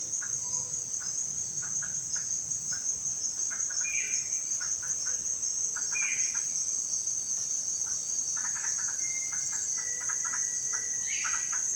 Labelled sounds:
Song Wren (Cyphorhinus phaeocephalus)
- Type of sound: call, song
- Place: Pipeline Road, Soberania National Park, Panama
- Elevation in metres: 70
- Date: 2020-07-30 08:20